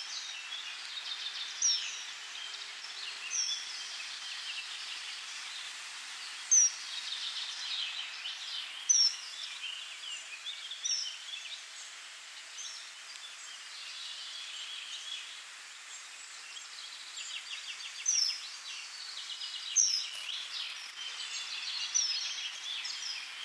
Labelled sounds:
Common Kingfisher (Alcedo atthis)